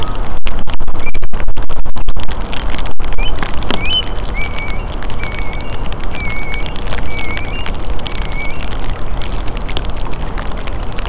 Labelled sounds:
Eurasian Stone-curlew (Burhinus oedicnemus)
- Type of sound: nocturnal flight call
- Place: Arrondissement de Tulle (near Tulle), Corrèze, Nouvelle-Aquitaine, France
- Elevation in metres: 320
- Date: 2024-03-01 23:30
- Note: Enregistrement nocturne à 23h55